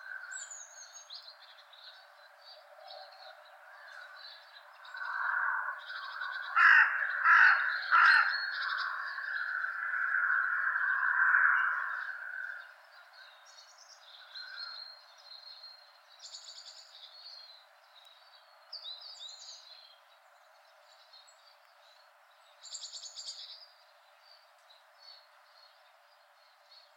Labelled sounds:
Carrion Crow (Corvus corone)
- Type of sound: call